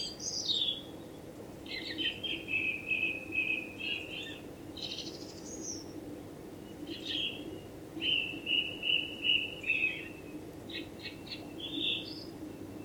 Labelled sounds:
Song Thrush (Turdus philomelos)
- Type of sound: song